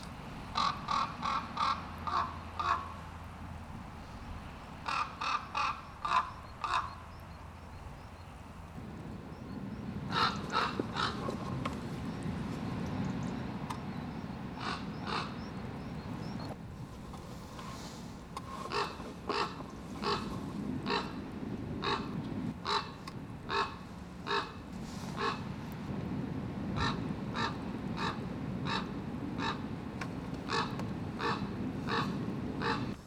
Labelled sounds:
Northern Raven (Corvus corax)
- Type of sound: call, flight call
- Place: Carolles, Manche, Normandie, France
- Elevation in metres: 40
- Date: 2021-03-15 12:00